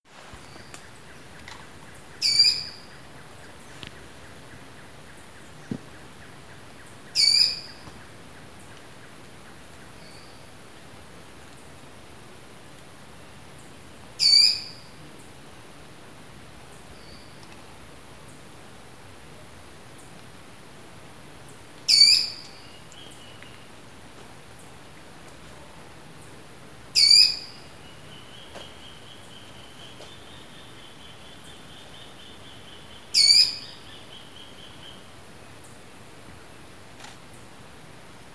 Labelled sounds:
Brown-banded Antpitta (Grallaria milleri)
- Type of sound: song
- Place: R.N. Rio Blanco, Caldas, Colombia
- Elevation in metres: 2200
- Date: 2019-07-04 09:28
- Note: A bird calling inside some thick chusquea bamboo